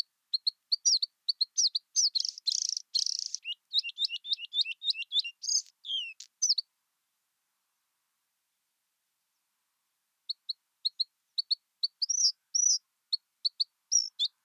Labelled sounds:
Bluethroat (Luscinia svecica)
- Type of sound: song